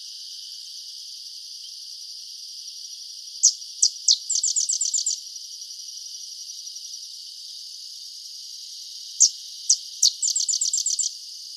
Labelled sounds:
Sedge Wren (Cistothorus stellaris)
- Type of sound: song